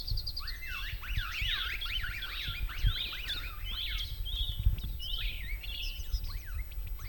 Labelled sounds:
Tristram's Starling (Onychognathus tristramii)
- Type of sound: call
- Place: Aqaba Qasabah District, Aqaba Governorate, Jordan
- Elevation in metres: 1100
- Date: 2019-02-19 14:30